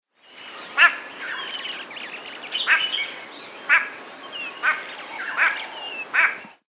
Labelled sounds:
White-bellied Go-away-bird (Crinifer leucogaster)
- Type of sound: call
- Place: Kerio Valley, Kenya
- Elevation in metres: 1125
- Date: 2012-03-01 17:00